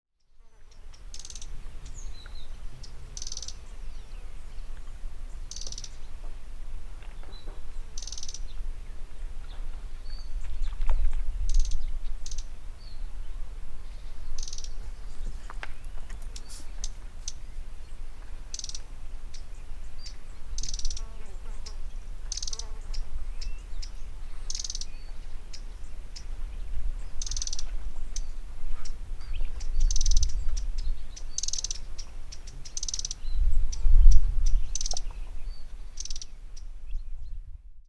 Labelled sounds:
Red-breasted Flycatcher (Ficedula parva)
- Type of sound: call
- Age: adult
- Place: Shirvan National Park - watchtower, Azerbaijan
- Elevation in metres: -30
- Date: 2022-10-21 13:00
- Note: Calls from migrant feeding in small tree near viewpoint; also Great Tit and, less obviously, Common Chiffchaff and then Cetti's Warbler 'pikking' in background towards end of cut. Same individual as XC783117